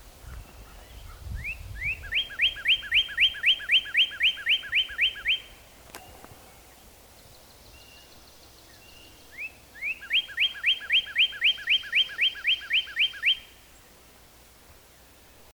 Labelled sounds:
Northern Cardinal (Cardinalis cardinalis)
- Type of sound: song